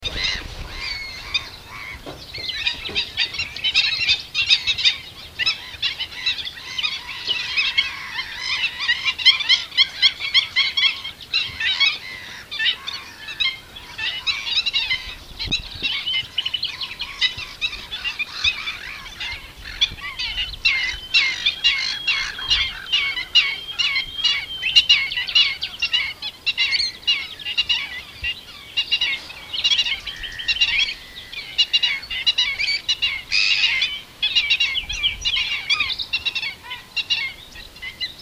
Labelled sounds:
Black-winged Stilt (Himantopus himantopus)
- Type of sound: alarm call
- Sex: female, male
- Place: Le Teich, Gironde, Aquitaine, France
- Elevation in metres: 0
- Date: 2013-06-14 12:00
- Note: Take-off of all the adults of a small colony of Black-winged Stilts, in order to chase away from their nests two Black Kites circling above the area. Lagoon surrounded by aquatic vegetation and islets where the birds are nesting